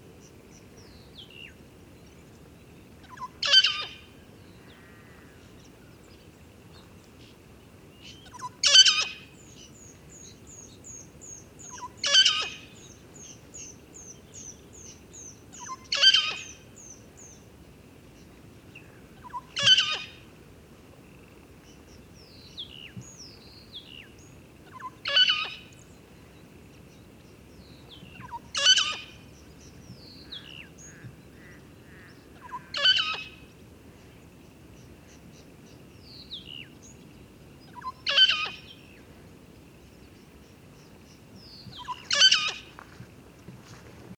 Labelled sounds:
Grey Currawong (Strepera versicolor)
- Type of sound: call
- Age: adult
- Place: Bakers Beach, Tasmania, Australia
- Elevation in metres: 10
- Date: 2020-07-29 10:30